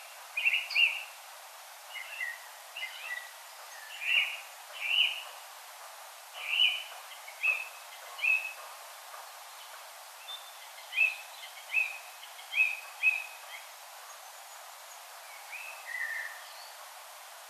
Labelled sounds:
Song Thrush (Turdus philomelos)
- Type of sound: song